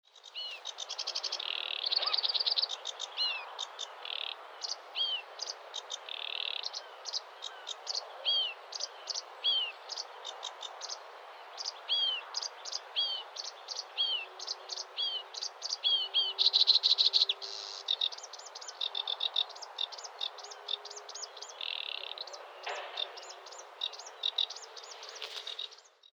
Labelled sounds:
Sedge Warbler (Acrocephalus schoenobaenus)
- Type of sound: song
- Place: Towy River @ Carmarthenshire, Wales, United Kingdom
- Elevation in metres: 0
- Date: 2019-06-04 11:30